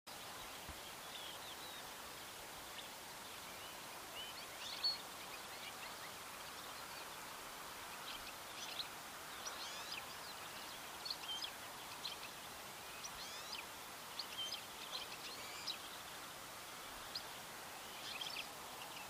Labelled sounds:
European Goldfinch (Carduelis carduelis)
- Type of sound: call
- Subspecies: parva
- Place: adriano, dos hermanas, sevilla, andalucía, Spain
- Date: 2015-06-25